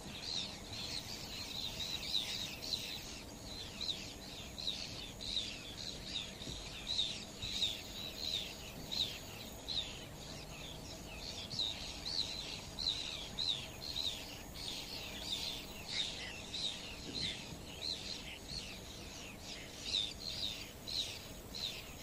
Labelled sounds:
Whiskered Tern (Chlidonias hybrida)